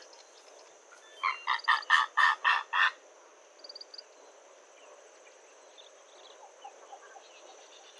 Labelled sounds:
Purple Heron (Ardea purpurea)
- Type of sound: alarm call, flight call
- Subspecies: manilensis
- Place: Mai Po Nature Reserve, New Territories, Hong Kong, China
- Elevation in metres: 10
- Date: 2021-11-12 11:00
- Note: One bird flushed. 8dB NR, 24dB HP 500Hz